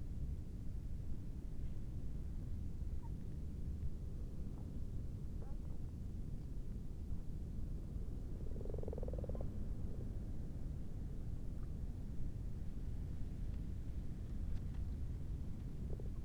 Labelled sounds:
Common Frog (Rana temporaria)
- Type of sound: advertisement call